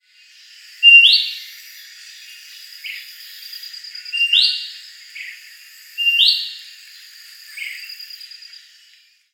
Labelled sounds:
Ferruginous Babbler (Pellorneum bicolor)
- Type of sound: call, song
- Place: Besitang, Kabupaten Langkat, Sumatera Utara, Indonesia
- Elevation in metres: 70
- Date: 2017-04-28 07:40